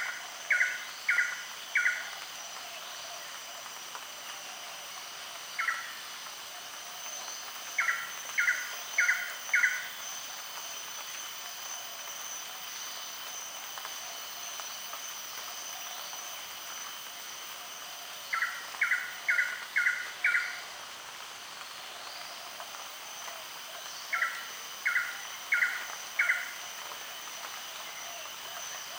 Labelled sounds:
Blue-eared Barbet (Psilopogon duvaucelii)
- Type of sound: call